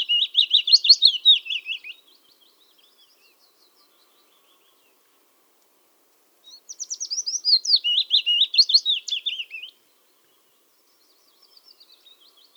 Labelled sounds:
Willow Warbler (Phylloscopus trochilus)
- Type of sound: song